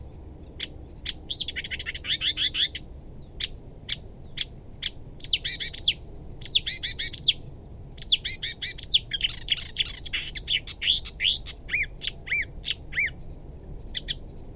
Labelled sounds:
Marsh Warbler (Acrocephalus palustris)
- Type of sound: song